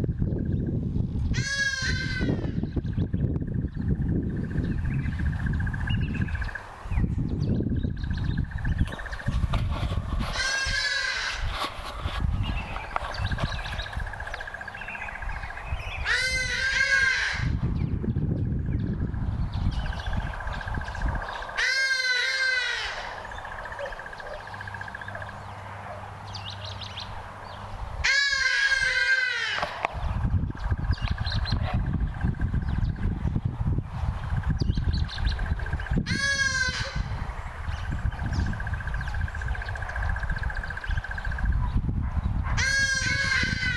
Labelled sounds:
Hadada Ibis (Bostrychia hagedash)